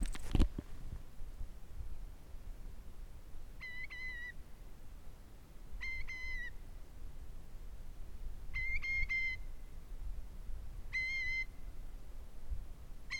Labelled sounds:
Eurasian Curlew (Numenius arquata)
- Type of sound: alarm call
- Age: adult
- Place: Kilmory, Isle of Rum, Scotland, United Kingdom
- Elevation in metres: 20
- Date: 2021-06-06 21:56